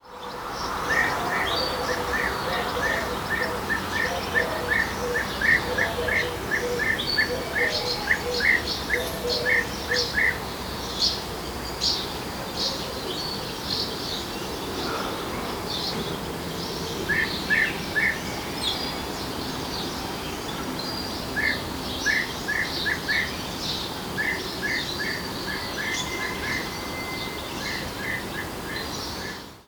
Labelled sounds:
European Bee-eater (Merops apiaster)
- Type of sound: flight call
- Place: Urbanização Mato Santo Espírito, Tavira, Faro, Portugal
- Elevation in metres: 30
- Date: 2020-04-24 09:05